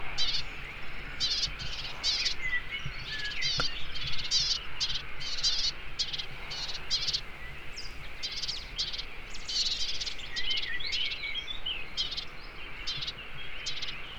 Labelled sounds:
Melodious Warbler (Hippolais polyglotta)
- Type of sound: call
- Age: juvenile
- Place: Labyrint'île (near Barbâtre), Vendée, Pays de la Loire, France
- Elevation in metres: 0
- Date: 2020-06-29 07:00